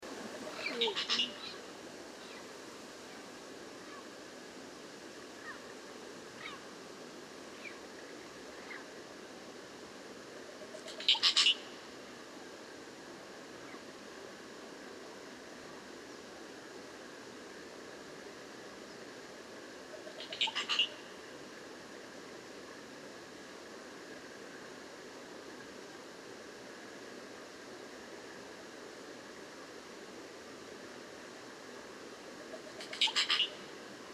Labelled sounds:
Dusky-green Oropendola (Psarocolius atrovirens)
- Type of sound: song
- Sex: male
- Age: adult
- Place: Refugio Volcanes, Samaipata, Florida, Santa Cruz Department, Bolivia
- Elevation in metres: 1000
- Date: 2021-11-24 08:34
- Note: from an exposed perch 20 m up on top of a tall forest tree; noisy cascade behind me